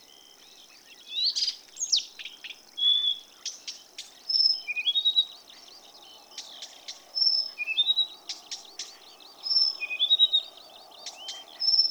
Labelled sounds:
Blyth's Reed Warbler (Acrocephalus dumetorum)